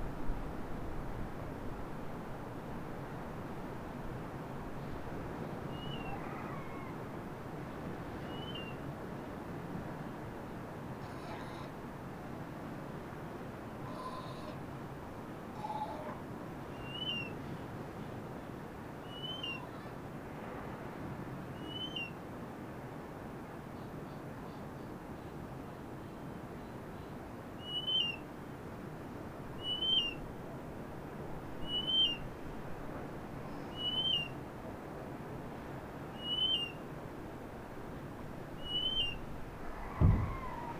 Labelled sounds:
Black-bellied Storm Petrel (Fregetta tropica)
- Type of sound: song